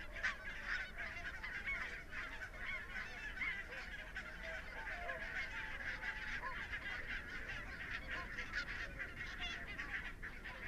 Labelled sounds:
Barnacle Goose (Branta leucopsis)